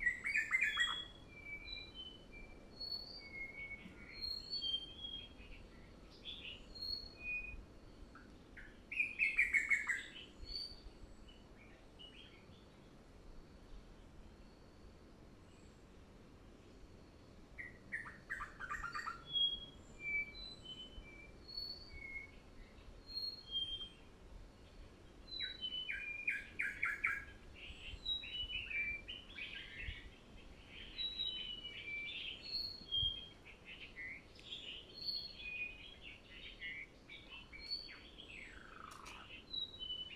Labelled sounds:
Western Nicator (Nicator chloris)
- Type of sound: song